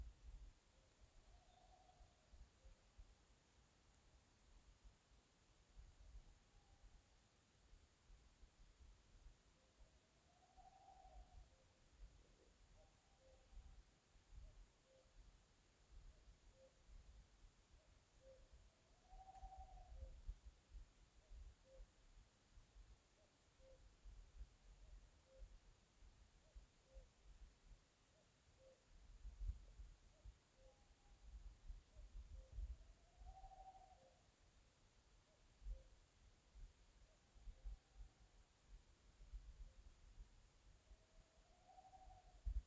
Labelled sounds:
Tawny Owl (Strix aluco)
- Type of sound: aberrant, call, song, xylophone-call
- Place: Fjaler, Vestland, Norway
- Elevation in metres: 200
- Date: 2020-06-05 22:30